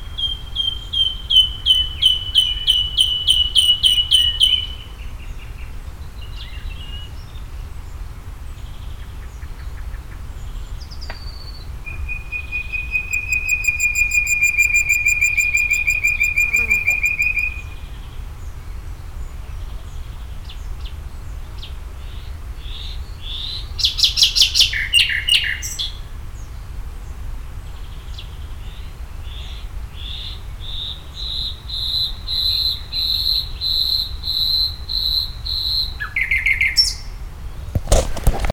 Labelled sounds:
Common Nightingale (Luscinia megarhynchos)
- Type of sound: song